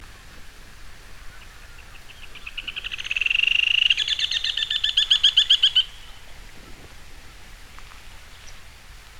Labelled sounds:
Rufous Hornero (Furnarius rufus)
- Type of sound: song
- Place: Taim area, Rio Grande do Sul, Brazil
- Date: 2005-08-07 07:15
- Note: ID certainty 100%. (Archiv. tape 381 side B track 13 seq. C)